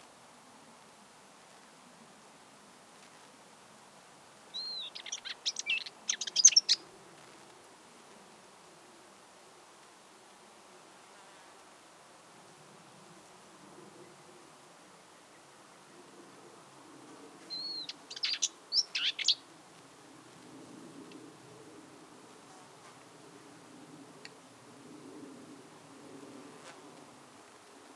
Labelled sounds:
Eastern Subalpine Warbler (Curruca cantillans)
- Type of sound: song